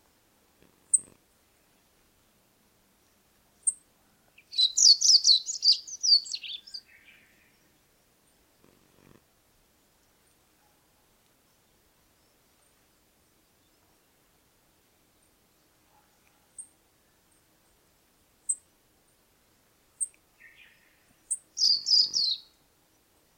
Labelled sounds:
Grey Bunting (Emberiza variabilis)